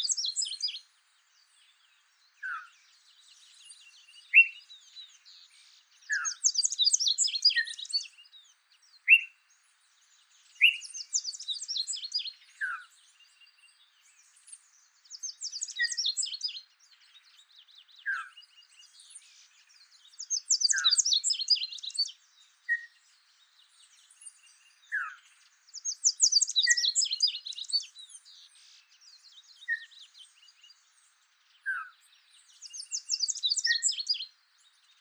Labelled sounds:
Black-striped Sparrow (Arremonops conirostris)
- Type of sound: song